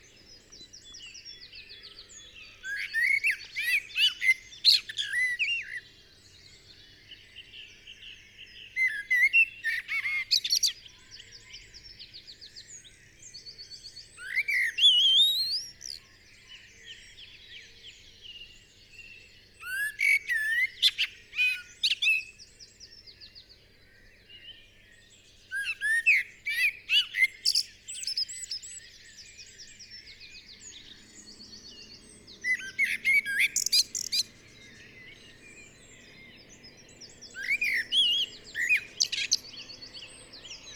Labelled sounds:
Common Blackbird (Turdus merula)
- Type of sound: song
- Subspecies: merula
- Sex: male
- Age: adult
- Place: Ryedale District (near Helperthorpe), North Yorkshire, England, United Kingdom
- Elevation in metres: 80
- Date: 2020-05-07 04:37
- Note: Blackbird song ... dpa 4060s in parabolic on tripod to MixPre3 ... not edited ... background noise